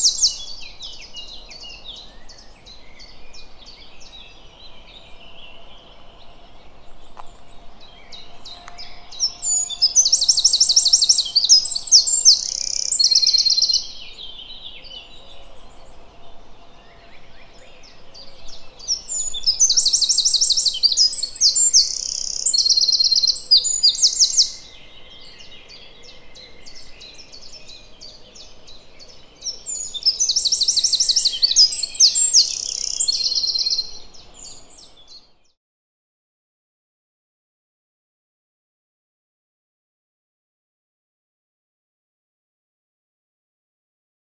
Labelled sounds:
Eurasian Wren (Troglodytes troglodytes)
- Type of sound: song